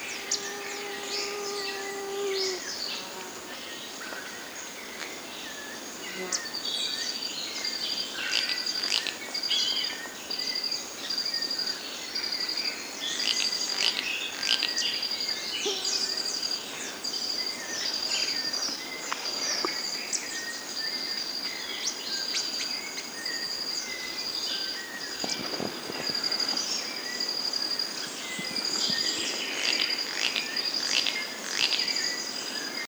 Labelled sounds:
Black-tailed Tityra (Tityra cayana)
- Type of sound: song